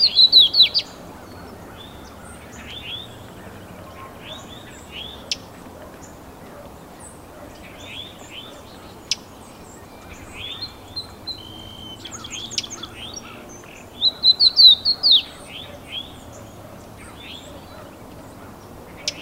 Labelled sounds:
Red Fox Sparrow (Passerella iliaca)